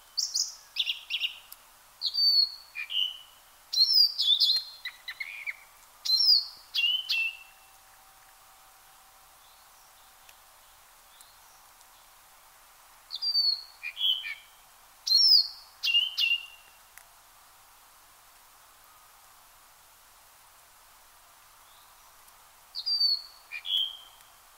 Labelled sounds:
Blyth's Reed Warbler (Acrocephalus dumetorum)